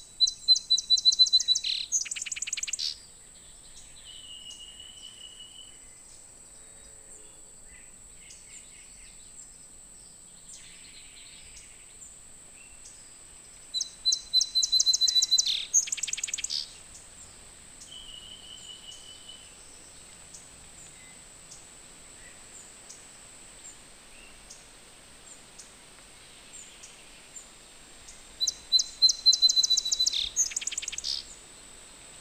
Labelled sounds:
Song Sparrow (Melospiza melodia)
- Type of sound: song